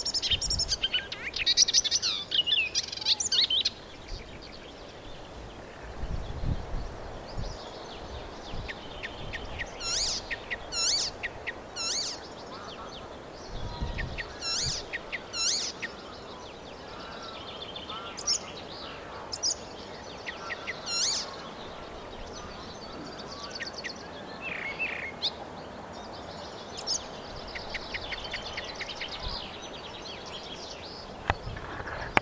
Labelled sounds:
Icterine Warbler (Hippolais icterina)
- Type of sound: song